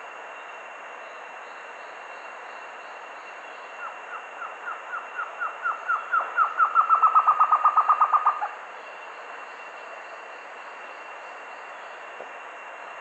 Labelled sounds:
Baird's Trogon (Trogon bairdii)
- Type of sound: song